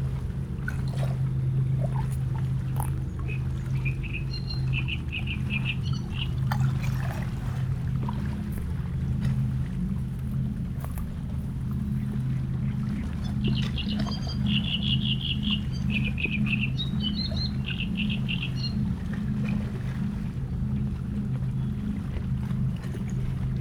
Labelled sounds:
Great Reed Warbler (Acrocephalus arundinaceus)
- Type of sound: song